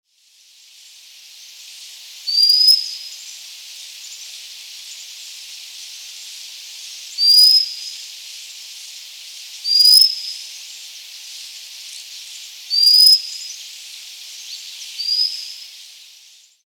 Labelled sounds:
White-capped Redstart (Phoenicurus leucocephalus)
- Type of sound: call
- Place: Sengor, Bhutan
- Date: 2001-04-18